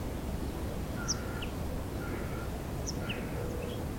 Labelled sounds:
Grey Wagtail (Motacilla cinerea)
- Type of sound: flight call
- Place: Tessenderlo, Limburg, Vlaanderen, Belgium
- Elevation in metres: 30
- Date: 2017-10-07